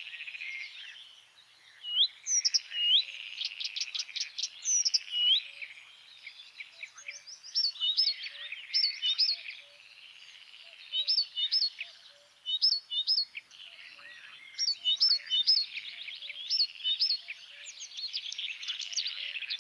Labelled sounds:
Blyth's Reed Warbler (Acrocephalus dumetorum)